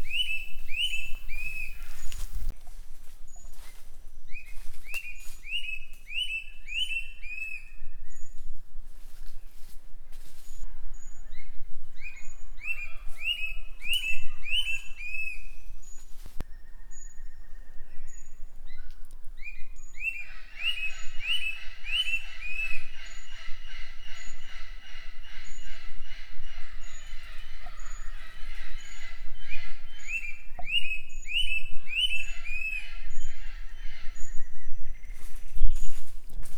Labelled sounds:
Bright-rumped Attila (Attila spadiceus)
- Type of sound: song